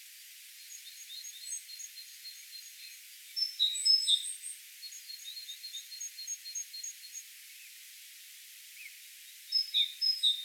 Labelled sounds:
Great Tit (Parus major)
- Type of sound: song